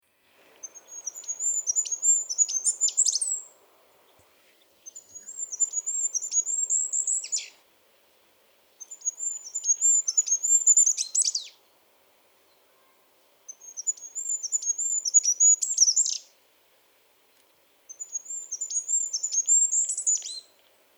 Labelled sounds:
Goldcrest (Regulus regulus)
- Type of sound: song
- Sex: male
- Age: adult
- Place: Brumunddal, Langodden, Furnesfjorden, Norway
- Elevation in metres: 120
- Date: 2020-03-23 14:51